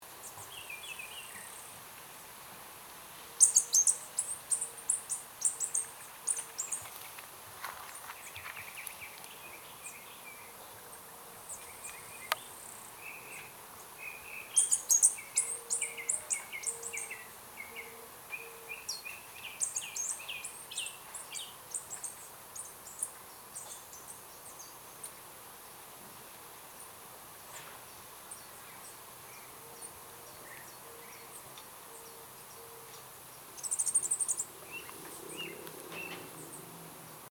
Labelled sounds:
Vervain Hummingbird (Mellisuga minima)
- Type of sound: flight call
- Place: Green Castle Estate House, Robins Bay, Saint Mary Parish, Jamaica
- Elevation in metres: 120
- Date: 2022-01-27 15:00
- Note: About 15m away manicured garden. Flight display